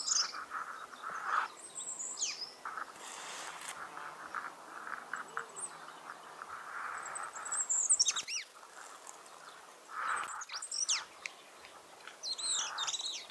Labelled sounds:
Goldcrest (Regulus regulus)
- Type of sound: song